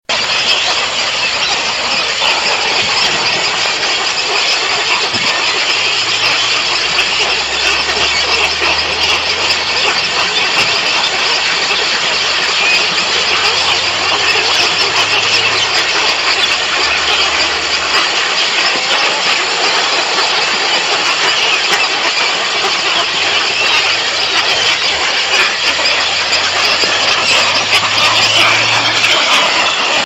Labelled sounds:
Western Cattle Egret (Bubulcus ibis)
- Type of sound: call
- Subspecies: ibis
- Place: La Segua, Manabi, Ecuador
- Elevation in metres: 20
- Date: 2010-03-22 8:00
- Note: Calls from a colony with about 1000 birds including many juveniles